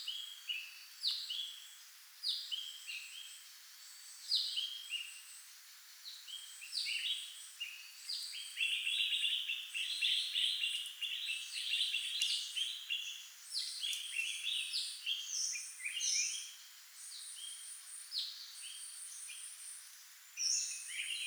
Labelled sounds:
Golden-fronted Leafbird (Chloropsis aurifrons)